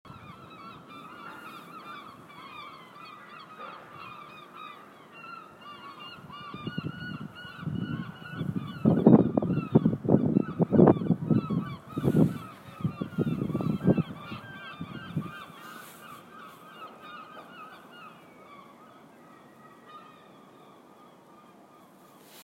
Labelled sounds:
European Herring Gull (Larus argentatus)
- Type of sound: call
- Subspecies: argenteus
- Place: Fonthill Road (Stop X) (near London), Greater London, England, United Kingdom
- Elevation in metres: 30
- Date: 2018-01-18 15:00